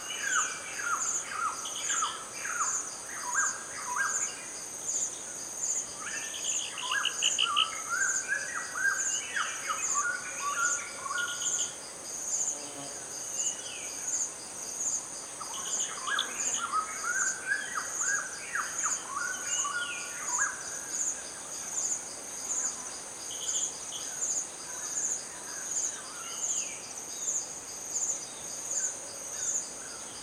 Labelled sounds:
White-crested Laughingthrush (Garrulax leucolophus)
- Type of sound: song